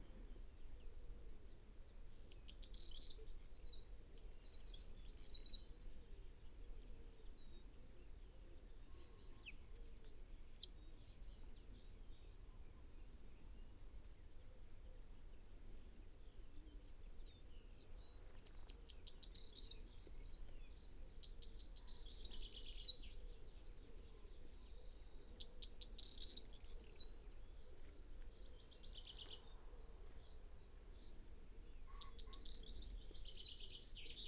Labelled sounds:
Corn Bunting (Emberiza calandra)
- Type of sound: song
- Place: Ryedale District, (near West Lutton), North Yorkshire, England, United Kingdom
- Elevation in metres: 100
- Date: 2019-04-11 06:38